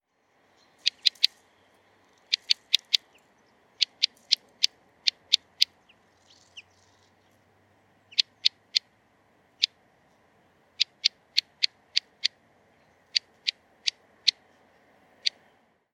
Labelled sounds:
Bluethroat (Luscinia svecica)
- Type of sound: call
- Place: Forslunda, Umeå Municipality, Västerbottens län, Sweden
- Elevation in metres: 20
- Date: 2020-08-29 12:30